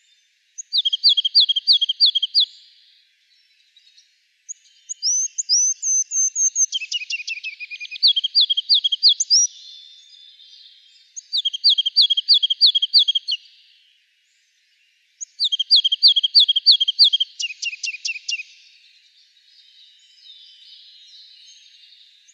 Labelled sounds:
Ruby-crowned Kinglet (Corthylio calendula)
- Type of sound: song